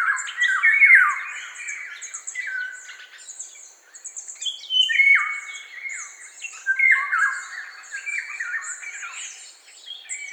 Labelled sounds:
Eurasian Golden Oriole (Oriolus oriolus)